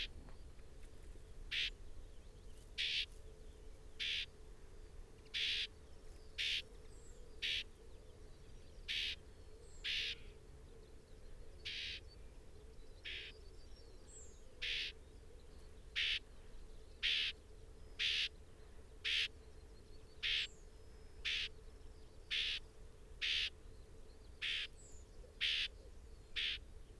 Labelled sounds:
Common Whitethroat (Curruca communis)
- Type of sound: call
- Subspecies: communis
- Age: adult
- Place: Ryedale District (near West Lutton), North Yorkshire, England, United Kingdom
- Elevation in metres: 90
- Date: 2021-07-17 06:40